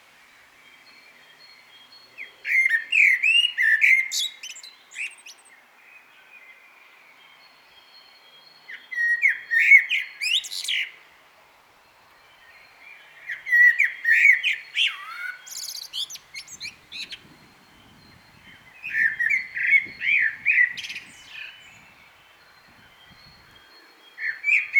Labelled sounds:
Common Blackbird (Turdus merula)
- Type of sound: song
- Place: Kreisfreie Stadt Frankfurt am Main (near Frankfurt am Main), Darmstadt, Hessen, Germany
- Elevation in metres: 120
- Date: 2021-05-25 05:00